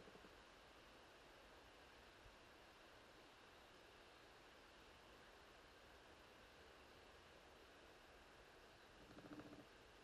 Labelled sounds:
Acorn Woodpecker (Melanerpes formicivorus)